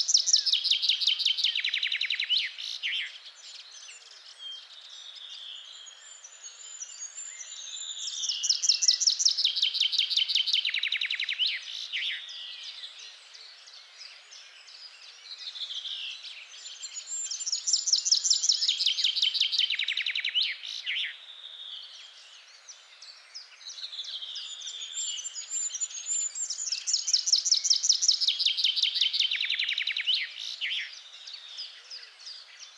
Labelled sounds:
Common Chaffinch (Fringilla coelebs)
- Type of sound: song